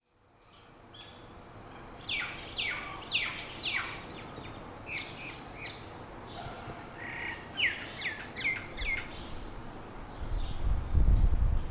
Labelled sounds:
Common Myna (Acridotheres tristis)
- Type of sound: song
- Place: Abu Dhabi-Al Maqtaa Village, United Arab Emirates
- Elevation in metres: 0
- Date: 2020-04-15 11:00
- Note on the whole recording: Singing from rooftop